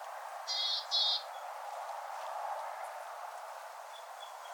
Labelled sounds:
Willow Tit (Poecile montanus)
- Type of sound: call
- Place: Lelystad, Lelystad, Flevoland, Netherlands
- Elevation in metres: 0
- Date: 2021-11-04 14:15